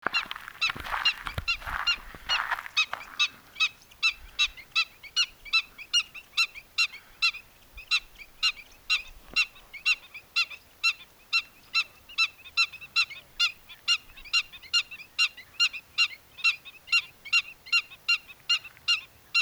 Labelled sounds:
Black-winged Stilt (Himantopus himantopus)
- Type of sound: call
- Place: Soutpan area, Soutpan, Free State, South Africa
- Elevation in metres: 1200
- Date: 2022-05-01 13:00